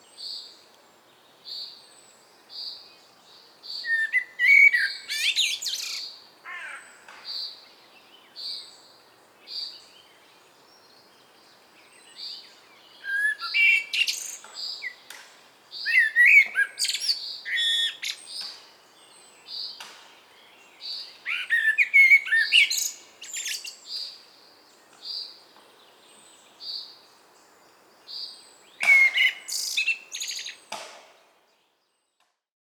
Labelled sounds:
Common Blackbird (Turdus merula)
- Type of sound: song